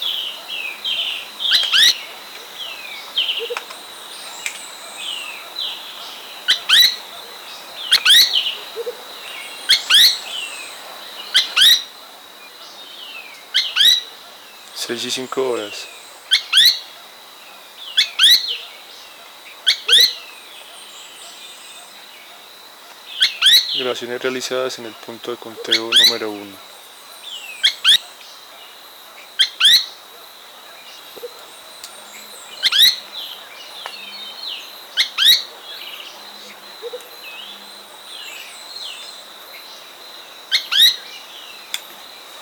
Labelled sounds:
Azara's Spinetail (Synallaxis azarae)
- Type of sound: song